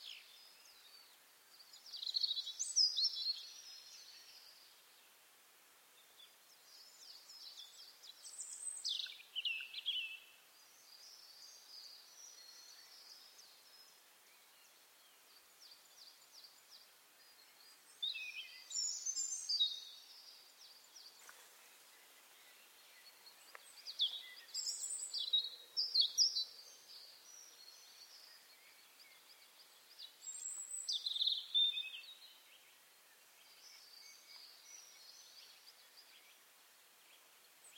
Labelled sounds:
European Robin (Erithacus rubecula)
- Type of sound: song